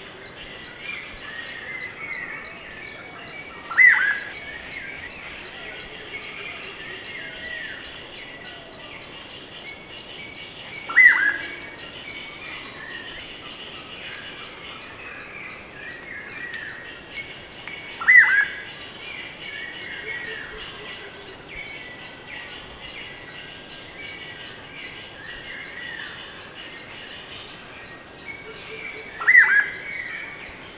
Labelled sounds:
Bar-bellied Pitta (Hydrornis elliotii)
- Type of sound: song